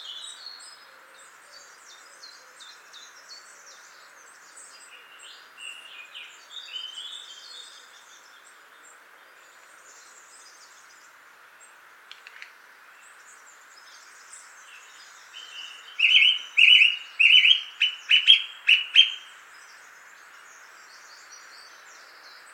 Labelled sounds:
Song Thrush (Turdus philomelos)